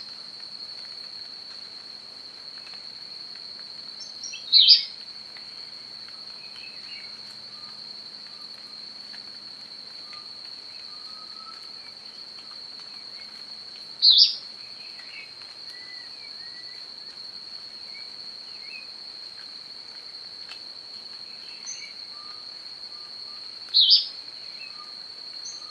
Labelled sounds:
Greenish Elaenia (Myiopagis viridicata)
- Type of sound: song